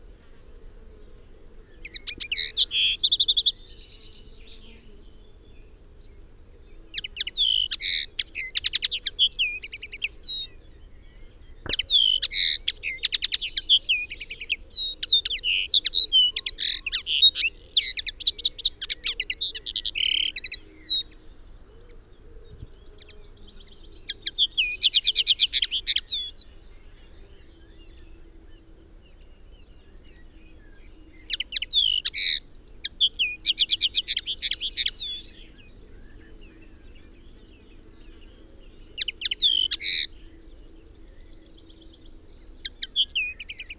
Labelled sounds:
Common Linnet (Linaria cannabina)
- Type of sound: song
- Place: Ryedale District (near West Lutton), North Yorkshire, England, United Kingdom
- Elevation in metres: 90
- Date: 2018-06-25 06:50